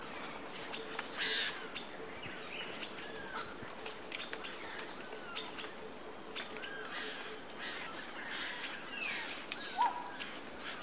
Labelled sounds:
Baumann's Olive Greenbul (Phyllastrephus baumanni)
- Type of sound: call
- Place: Forêt classée du Mont Tonkoui, Man, Montagnes District, Ivory Coast
- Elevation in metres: 1100
- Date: 2020-01-12 08:30